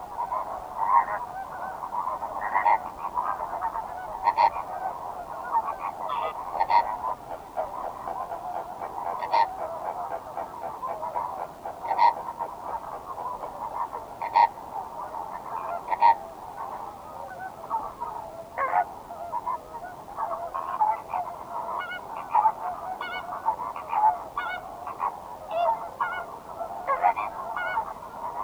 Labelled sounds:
Greater Flamingo (Phoenicopterus roseus)
- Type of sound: call